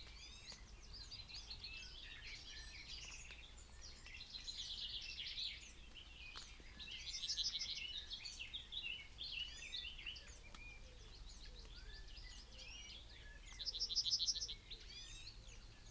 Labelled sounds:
Yellowhammer (Emberiza citrinella)
- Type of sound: song